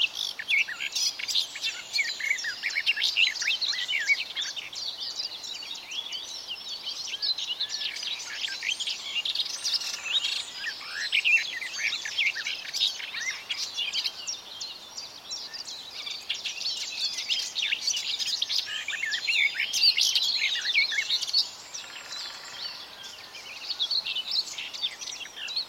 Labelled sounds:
Garden Warbler (Sylvia borin)
- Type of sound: song